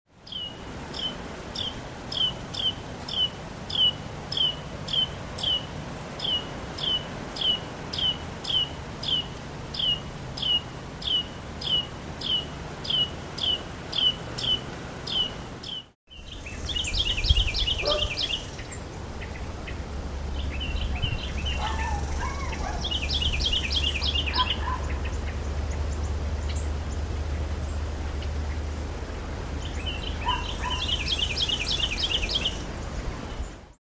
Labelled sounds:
Carolina Wren (Thryothorus ludovicianus)
- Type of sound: call, song, songs
- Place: United States Goose Island SP, Aransas Co. TX, United States
- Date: 2010-11-25